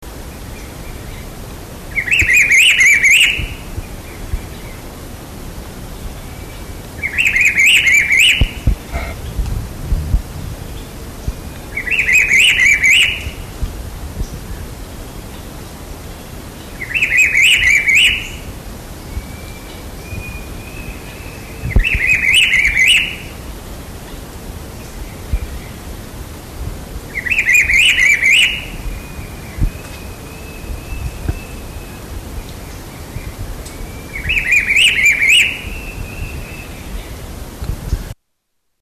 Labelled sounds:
Rufous-browed Peppershrike (Cyclarhis gujanensis)
- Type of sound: song
- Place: Estância Monjolão, Londrina - PR, Brazil
- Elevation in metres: 600
- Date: 2009-08-04 10:35